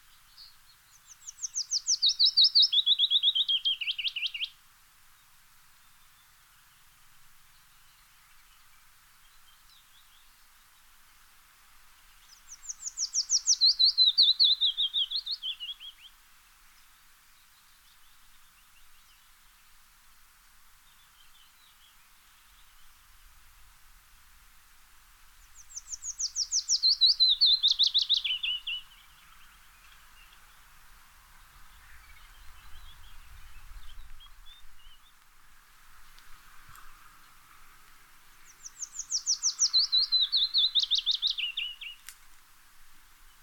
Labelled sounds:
Willow Warbler (Phylloscopus trochilus)
- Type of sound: song
- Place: Mścichy, Gmina Radziłów, grajewski, podlaskie, Poland
- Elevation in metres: 100
- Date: 2019-04-30 12:05